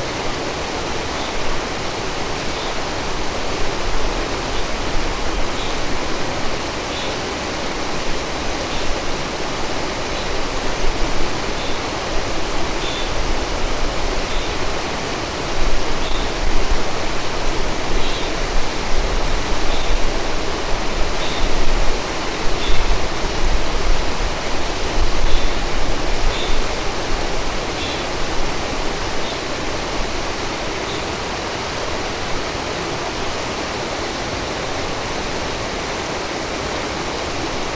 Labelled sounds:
Torrent Duck (Merganetta armata)
- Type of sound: call